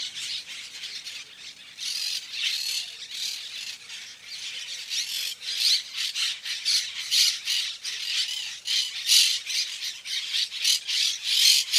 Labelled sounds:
Monk Parakeet (Myiopsitta monachus)
- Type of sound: call